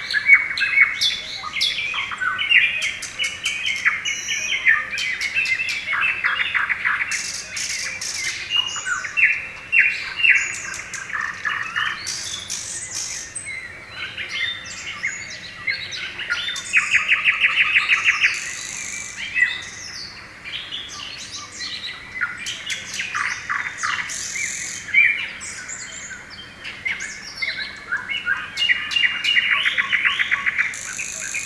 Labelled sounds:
Thrush Nightingale (Luscinia luscinia)
- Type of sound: song